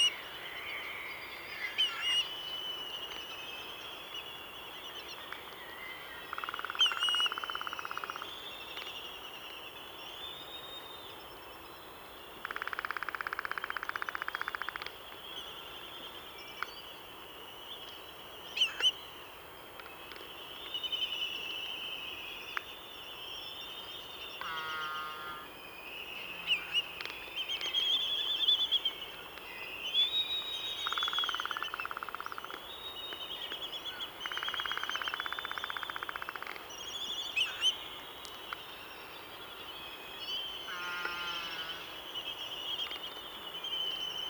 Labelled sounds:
Bristle-thighed Curlew (Numenius tahitiensis)
- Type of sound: call